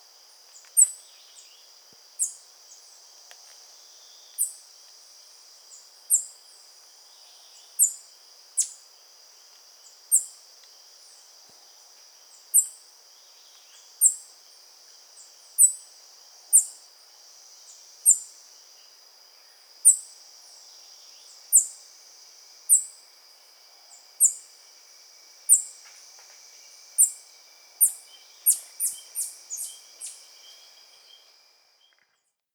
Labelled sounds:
Scarlet-and-white Tanager (Chrysothlypis salmoni)
- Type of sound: call
- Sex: female
- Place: RNA Arrierito Anqioqueño, Anorí, Antioquia, Colombia
- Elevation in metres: 1600
- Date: 2020-03-11 09:30